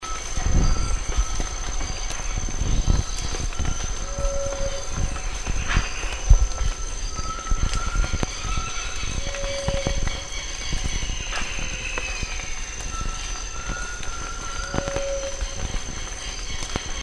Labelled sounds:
Undulated Tinamou (Crypturellus undulatus)
- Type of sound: song
- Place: San Jose de Guaviare - Departamento del Guaviare, Colombia
- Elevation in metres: 50
- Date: 2012-06-26 14:30